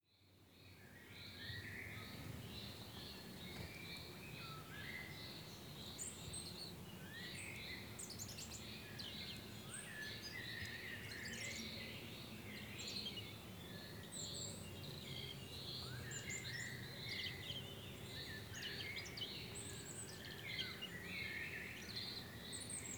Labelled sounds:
European Robin (Erithacus rubecula)
- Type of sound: song
- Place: Naturpark Stromberg-Heuchelberg, Baden-Württemberg, Germany
- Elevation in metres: 400
- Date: 2020-05-16 19:41
- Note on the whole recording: Unattended recording from frequently used forest track in mixed forest. Equipment: Sony PCM-D100. Extract of XC640522 . Not exact location